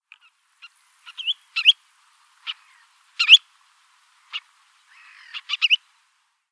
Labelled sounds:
Spotted Redshank (Tringa erythropus)
- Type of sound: call
- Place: Helmsand, Elpersbüttel, Dithmarschen, Germany
- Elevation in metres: 0
- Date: 2011-06-26